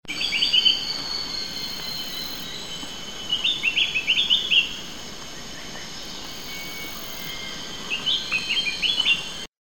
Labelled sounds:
Spectacled Bulbul (Ixodia erythropthalmos)
- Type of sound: song
- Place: Pinang Jatus, Gunung Lumut Protection Forest, East Kalimantan, Borneo, Indonesia
- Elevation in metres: 100
- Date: 2005-02-07